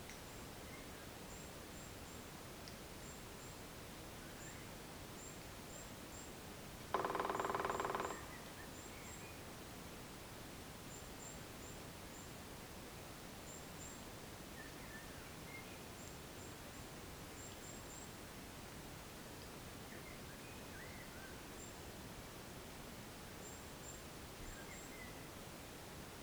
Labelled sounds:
Grey-headed Woodpecker (Picus canus)
- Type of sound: drumming